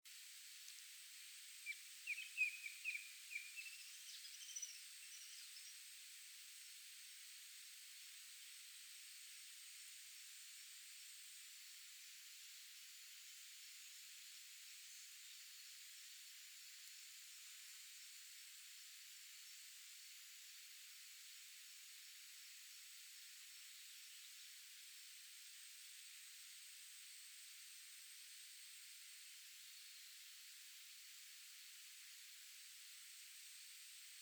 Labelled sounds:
Grey-collared Becard (Pachyramphus major)
- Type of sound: call
- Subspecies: uropygialis
- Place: Arroyo Hondo, Km 260 on Carretera 16 west of Yécora, Sonora, Mexico
- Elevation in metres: 1600
- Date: 2006-07-11 09:50
- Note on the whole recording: pair, distant, now RPB; location = El Aguajito to me